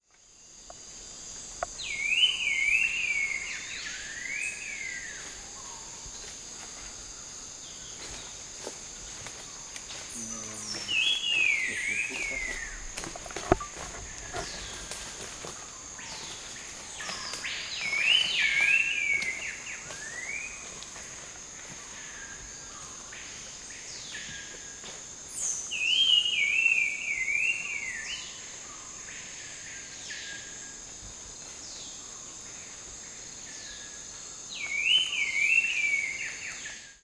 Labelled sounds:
Red-and-black Grosbeak (Periporphyrus erythromelas)
- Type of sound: song
- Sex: male
- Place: Fredberg logging road, Sipaliwini, Suriname
- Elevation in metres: 90
- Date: 2023-03-01 09:00